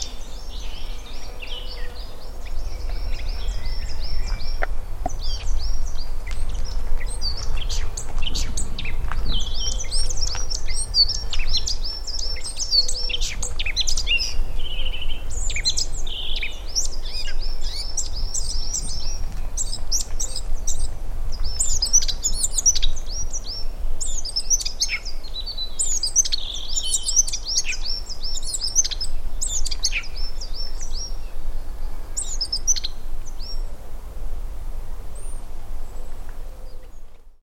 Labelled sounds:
Eurasian Blackcap (Sylvia atricapilla)
- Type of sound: subsong